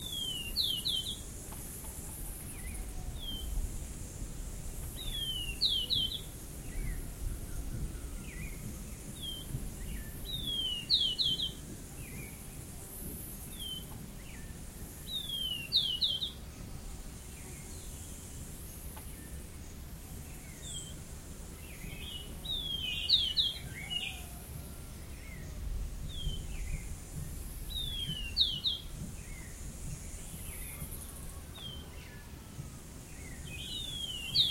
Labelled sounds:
Golden-faced Tyrannulet (Zimmerius chrysops)
- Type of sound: song
- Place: Ocaña, Agua de la Virgen, Cerro de la virgen, Norte de Santander, Colombia
- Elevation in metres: 1600
- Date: 2005-07-29 5:39